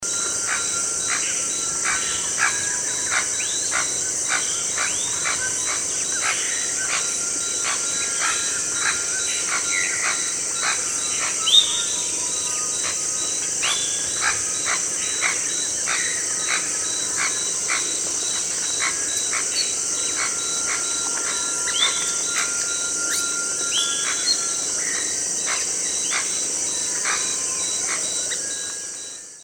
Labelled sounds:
Curl-crested Aracari (Pteroglossus beauharnaisii)
- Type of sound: call
- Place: Cristalino Jungle Lodge, MT, Brazil
- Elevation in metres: 250
- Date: 2003-11-27 16:59